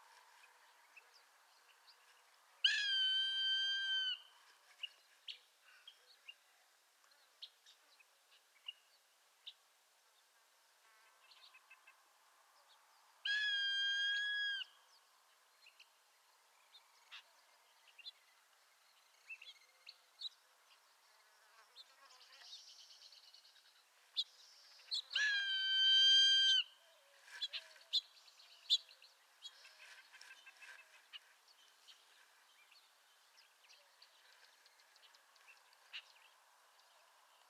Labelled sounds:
Swainson's Hawk (Buteo swainsoni)
- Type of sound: call